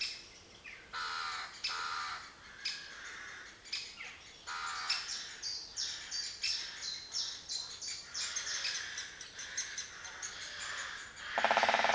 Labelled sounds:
Great Spotted Woodpecker (Dendrocopos major)